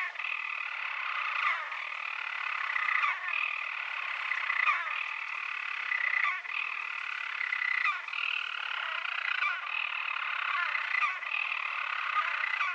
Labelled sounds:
European Storm Petrel (Hydrobates pelagicus)